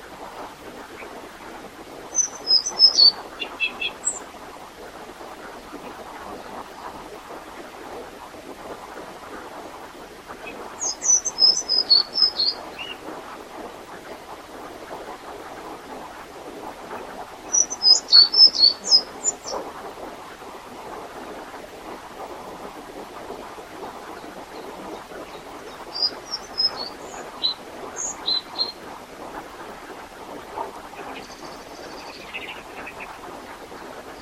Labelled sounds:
Semicollared Flycatcher (Ficedula semitorquata)
- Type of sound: song